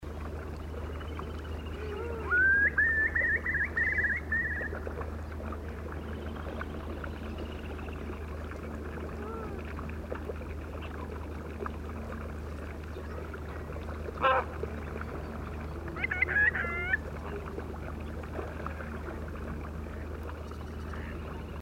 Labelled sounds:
Eurasian Curlew (Numenius arquata)
- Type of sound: call, song
- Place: El Baix Ebre (near L'Ampolla), Tarragona, Catalunya, Spain
- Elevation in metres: 0
- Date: 2019-03-04 17:00